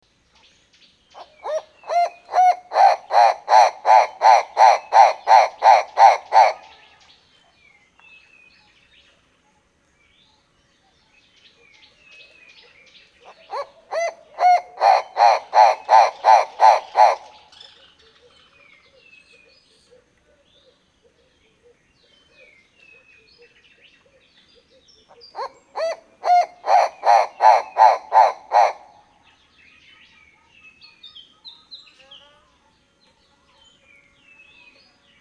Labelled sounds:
Livingstone's Turaco (Tauraco livingstonii)
- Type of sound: song
- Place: Gwalagwala Trail, St Lucia area, Kwazulu-Natal, South Africa
- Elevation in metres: 30
- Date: 2015-09-29 07:30
- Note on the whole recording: songs from one of three birds high in the trees in dense but tall forest on sandy soil. A few agitated calls towards the end of the cut as the bird interacted with another nearby